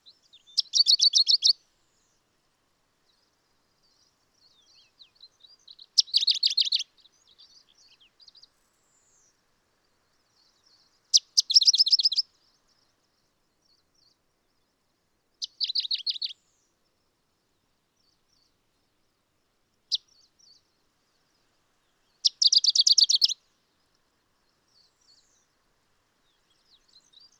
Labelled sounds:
Tickell's Leaf Warbler (Phylloscopus affinis)
- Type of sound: song